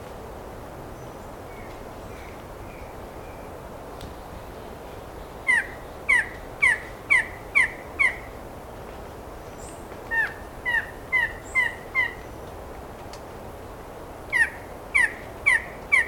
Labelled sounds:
Uniform Antshrike (Thamnophilus unicolor)